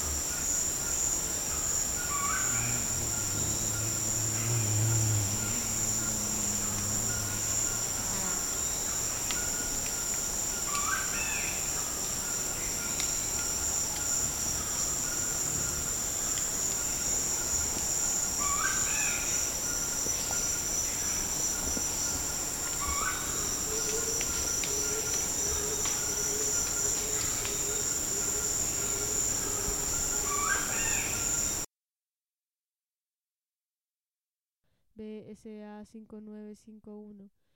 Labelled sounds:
Scaly-breasted Woodpecker (Celeus grammicus)
- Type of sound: song